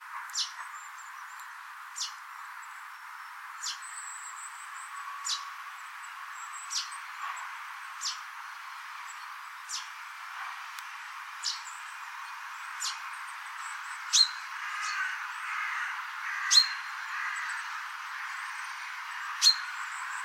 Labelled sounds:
Common Chaffinch (Fringilla coelebs)
- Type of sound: call
- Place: Bentveld, Zandvoort, Noord-Holland, Netherlands
- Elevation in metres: 0
- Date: 2017-03-28 10:00